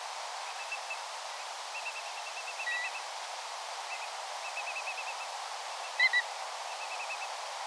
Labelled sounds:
Eurasian Whimbrel (Numenius phaeopus)
- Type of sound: nocturnal flight call
- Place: Tingsryd Municipality, Kronobergs län, Sweden
- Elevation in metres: 180
- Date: 2024-04-29 01:30